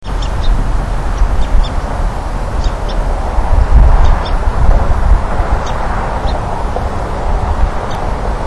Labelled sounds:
Winter Wren (Troglodytes hiemalis)
- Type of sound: call
- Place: Alameda Bridge, Albuquerque, New Mexico, United States
- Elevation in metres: 1524
- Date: 2011-03-02